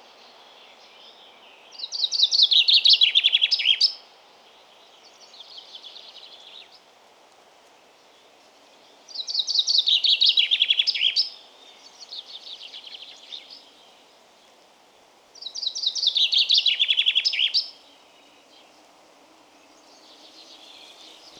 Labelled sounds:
Common Chaffinch (Fringilla coelebs)
- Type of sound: song